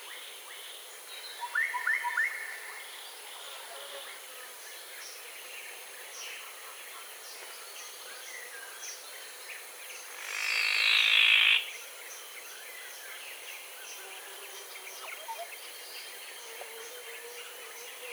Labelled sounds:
Doherty's Bushshrike (Telophorus dohertyi)